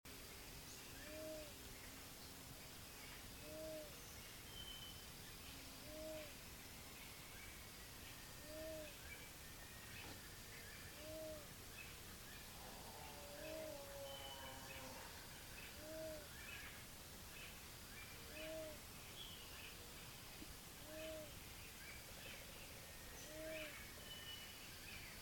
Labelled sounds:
Grey-headed Dove (Leptotila plumbeiceps)